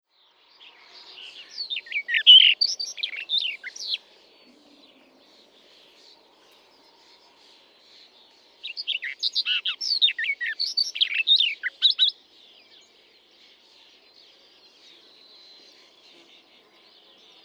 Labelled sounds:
Barred Warbler (Curruca nisoria)
- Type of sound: song
- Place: Parboäng, Öland, Sweden
- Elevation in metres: 0
- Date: 2018-05-29 06:40